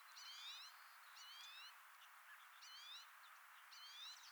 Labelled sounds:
Common Redpoll (Acanthis flammea)
- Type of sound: call
- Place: Ice Cut, North Slope, Alaska, United States
- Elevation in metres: 340
- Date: 2020-06-03 08:30